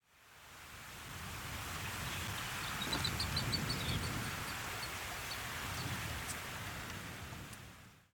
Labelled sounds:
Little Stint (Calidris minuta)
- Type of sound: flight call
- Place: Sentina Natural Regional Reserve, San Benedetto del Tronto, AP, Italy
- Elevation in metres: 0
- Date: 2022-09-24 12:30
- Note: Three birds on migration, feeding at a little pond